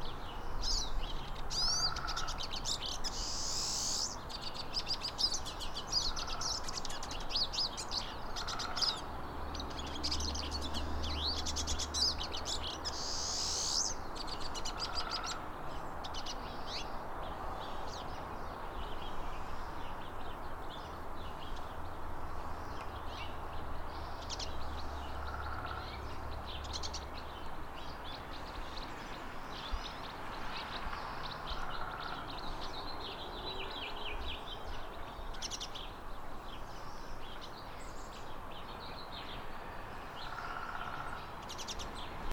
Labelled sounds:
Pine Siskin (Spinus pinus)
- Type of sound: song